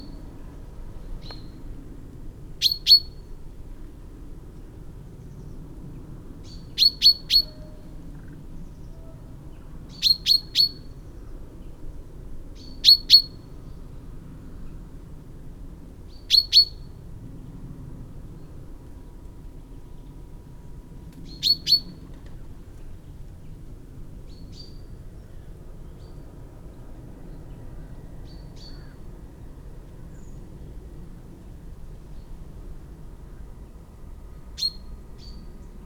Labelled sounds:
Common Chaffinch (Fringilla coelebs)
- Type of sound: call
- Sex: male
- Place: Ryedale (near West Lutton), North Yorkshire, England, United Kingdom
- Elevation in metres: 100
- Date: 2013-11-22 08:23